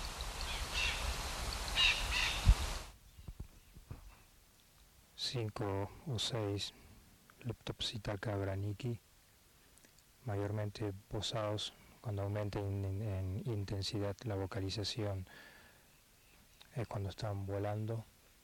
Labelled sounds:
Golden-plumed Parakeet (Leptosittaca branickii)
- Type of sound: call